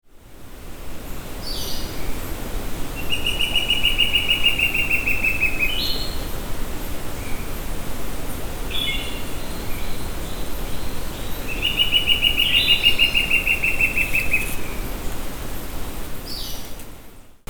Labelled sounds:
Western Fire-eye (Pyriglena maura)
- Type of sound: song
- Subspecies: castanoptera
- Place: Cañón alto río Guachicos, Vda. Porvenir, Pitalito, Huila, Colombia
- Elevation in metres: 1900
- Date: 2020-04-06 03:30